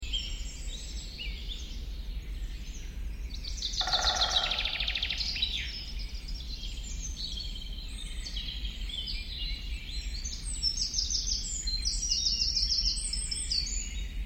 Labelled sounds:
Great Spotted Woodpecker (Dendrocopos major)
- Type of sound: drumming, sittelle torchepot, troglodyte
- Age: adult
- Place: Vaux-en-Bugey, Ain, Auvergne-Rhône-Alpes, France
- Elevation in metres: 600
- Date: 2020-03-17 07:00